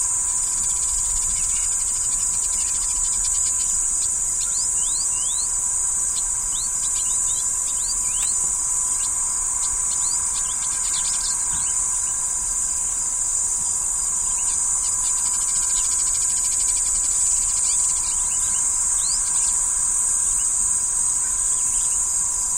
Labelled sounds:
Village Indigobird (Vidua chalybeata)
- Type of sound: song